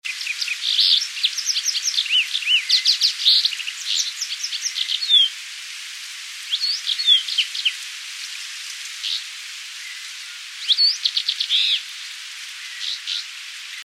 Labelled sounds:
Brimstone Canary (Crithagra sulphurata)
- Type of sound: Song
- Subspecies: sulphurata
- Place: Wilderness National Park, South Africa
- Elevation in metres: 30
- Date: 2010-08-23 13:52